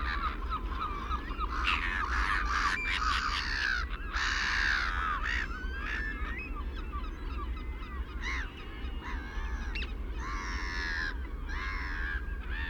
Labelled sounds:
Black-headed Gull (Chroicocephalus ridibundus)